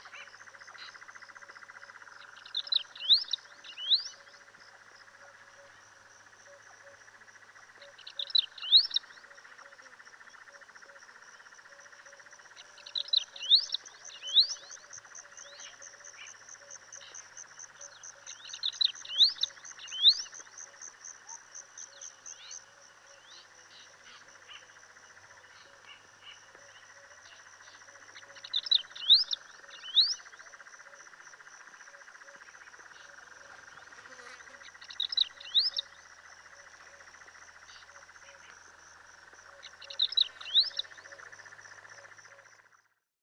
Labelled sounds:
Flappet Lark (Mirafra rufocinnamomea)
- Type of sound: song
- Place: Minyanya plain woodland edge, North-western province, Zambia
- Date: 2019-09-25 18:30